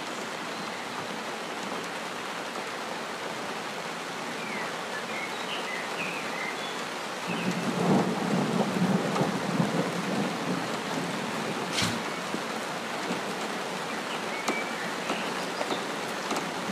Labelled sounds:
Common Blackbird (Turdus merula)
- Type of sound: song